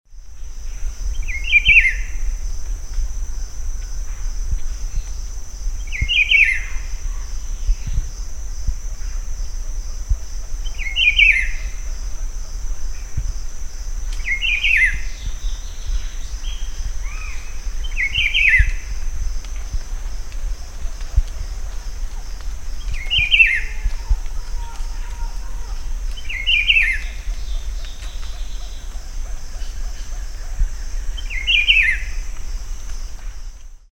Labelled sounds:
Rufous-browed Peppershrike (Cyclarhis gujanensis)
- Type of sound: song
- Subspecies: gujanensis
- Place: ARCC, Madre de Dios, Peru
- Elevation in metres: 150
- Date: 2009-07-30 16:35
- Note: A strange record? Reasonably common here in pristine habitat